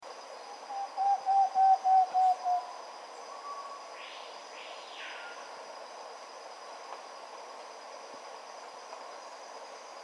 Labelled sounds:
Thrush-like Antpitta (Myrmothera campanisona)
- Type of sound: song
- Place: Lower Chocolatillo River, Bahuaja Sonene National Park, Madre de Dios., Peru
- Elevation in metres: 300
- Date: 2013-06-18 17:00